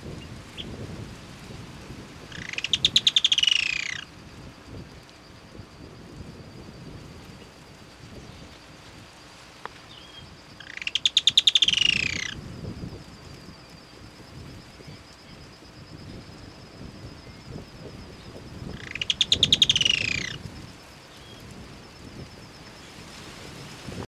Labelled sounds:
Curve-billed Reedhaunter (Limnornis curvirostris)
- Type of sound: song